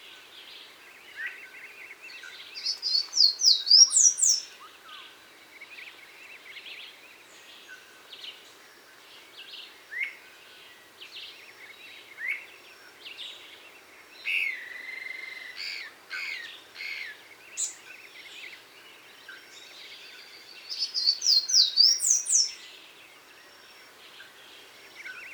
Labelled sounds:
Swainson's Flycatcher (Myiarchus swainsoni)